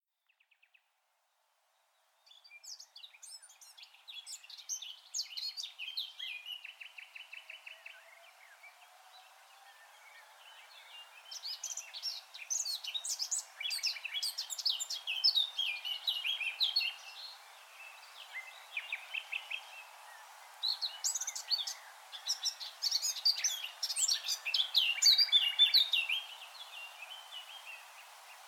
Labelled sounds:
Eurasian Blackcap (Sylvia atricapilla)
- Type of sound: song
- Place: Battaglia Terme, Provincia di Padova, Veneto, Italy
- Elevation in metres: 20
- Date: 2017-05-28 05:30